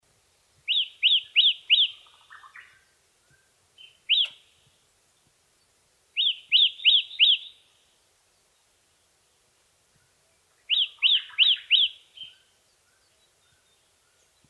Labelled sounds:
Black-headed Apalis (Apalis melanocephala)
- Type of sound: song
- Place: Tsavo West National Park, Kenya
- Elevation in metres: 650
- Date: 2013-12-02 10:00